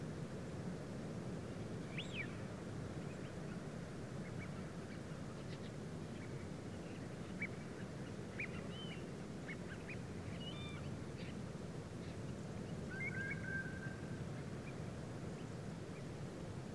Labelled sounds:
Fieldfare (Turdus pilaris)
- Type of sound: nocturnal flight call
- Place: Barleycove, County Cork, Ireland
- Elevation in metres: 0
- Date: 2022-11-03 02:30